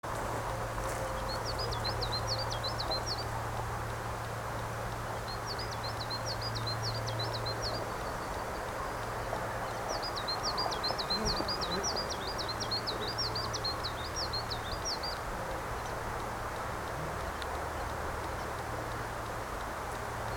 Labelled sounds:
Common Chiffchaff (Phylloscopus collybita)
- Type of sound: song
- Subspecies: tristis
- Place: Khonuu, Momskiy Natsional'nyy Ulus, Respublika Sakha (Yakutiya), Russian Federation
- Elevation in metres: 190
- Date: 2021-06-03 17:00